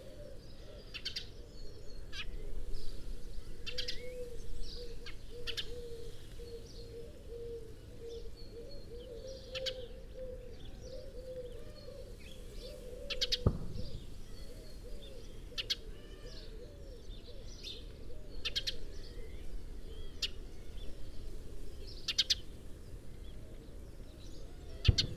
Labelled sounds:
Eurasian Tree Sparrow (Passer montanus)
- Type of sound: call